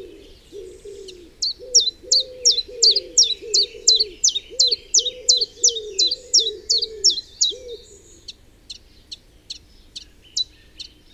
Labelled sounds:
Common Chiffchaff (Phylloscopus collybita)
- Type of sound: song